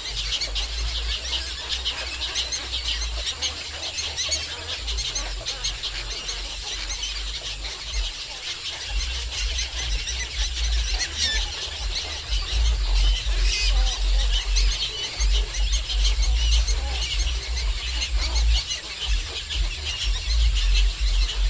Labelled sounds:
Western Cattle Egret (Bubulcus ibis)
- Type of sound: song